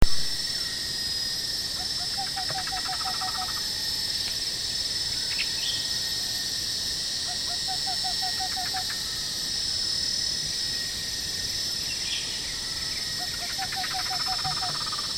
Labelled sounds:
Chestnut-winged Babbler (Cyanoderma erythropterum)
- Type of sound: call
- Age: adult
- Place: Tanintharyi (near Chaung-nauk-pyan), Myeik, Tanintharyi Region, Myanmar
- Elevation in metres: 120
- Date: 2015-05-29 08:00